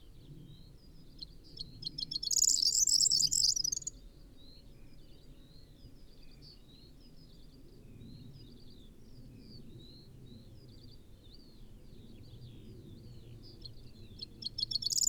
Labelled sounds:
Corn Bunting (Emberiza calandra)
- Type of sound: song
- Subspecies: calandra
- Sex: male
- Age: adult
- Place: Ryedale District (near West Heslerton), North Yorkshire, England, United Kingdom
- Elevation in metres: 160
- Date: 2020-07-15 06:27